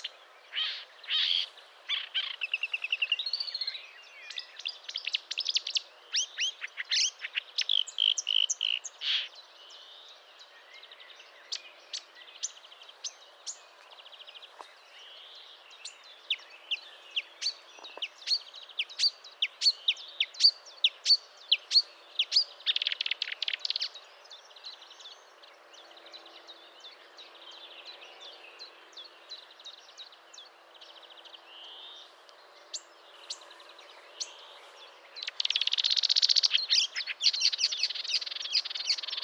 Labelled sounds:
Marsh Warbler (Acrocephalus palustris)
- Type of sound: song